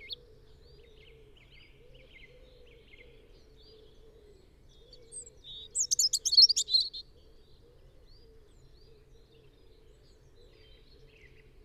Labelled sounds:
European Robin (Erithacus rubecula)
- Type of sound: song